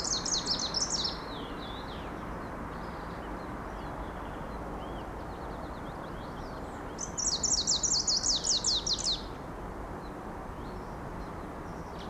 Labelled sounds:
Greenish Warbler (Phylloscopus trochiloides)
- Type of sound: song